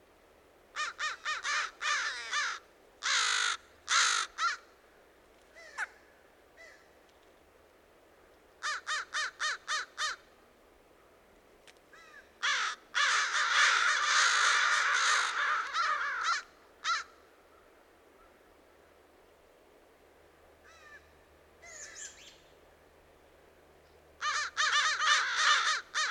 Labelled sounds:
American Crow (Corvus brachyrhynchos)
- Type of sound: call